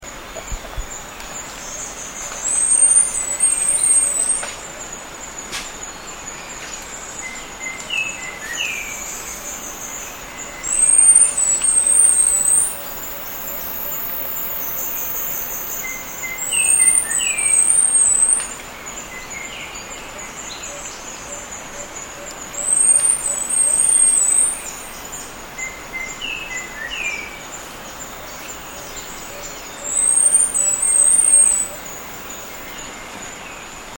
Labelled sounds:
Sierra Madre Ground Warbler (Robsonius thompsoni)
- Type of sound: song
- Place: Hamut Camp #2, Baliuag, Sierra Madre Mountains, Luzon, Philippines
- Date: 2009-05-12 10:00